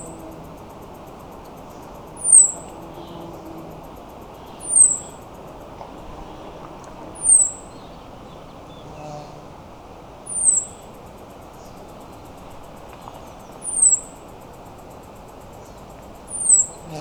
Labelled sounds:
Cirl Bunting (Emberiza cirlus)
- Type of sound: alarm call